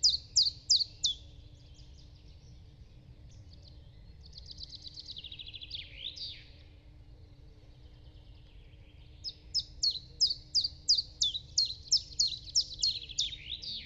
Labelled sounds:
Common Chiffchaff (Phylloscopus collybita)
- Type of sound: song